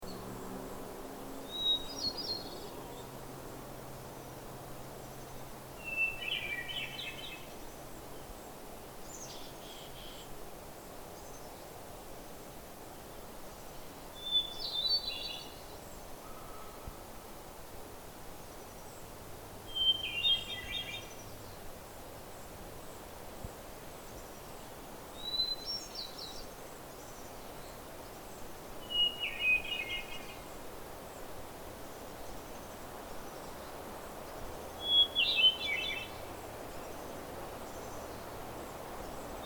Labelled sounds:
Hermit Thrush (Catharus guttatus)
- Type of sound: song
- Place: West Fork-Mt Baldy Trail, Apache National Forest, Apache County, Arizona, United States
- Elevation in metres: 2800
- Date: 2017-07-08 13:31
- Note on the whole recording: Two birds, counter singing. Ponderosa forest near trailhead. A thunderstorm was blowing in